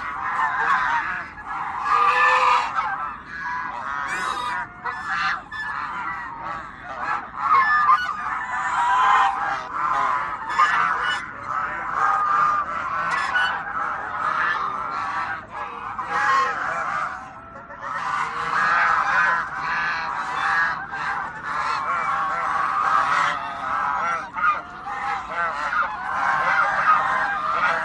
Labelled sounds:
Swan Goose (Anser cygnoides)